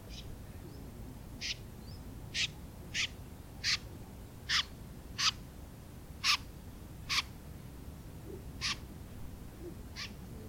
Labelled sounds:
Common Snipe (Gallinago gallinago)
- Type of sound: flight call
- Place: Tessenderlo, Limburg, Vlaanderen, Belgium
- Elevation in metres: 30
- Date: 2017-09-03 09:40
- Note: Bird flew on